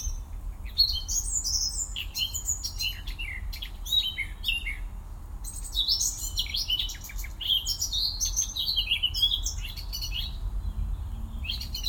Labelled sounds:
Eurasian Blackcap (Sylvia atricapilla)
- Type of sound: song